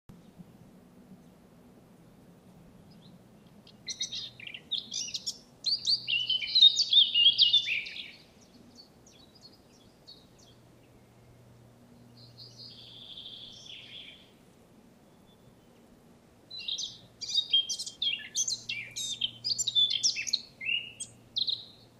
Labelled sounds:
Eurasian Blackcap (Sylvia atricapilla)
- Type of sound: song
- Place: Dahme-Spreewald (near Münchehofe), Brandenburg, Germany
- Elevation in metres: 60
- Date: 2016-04-21 15:15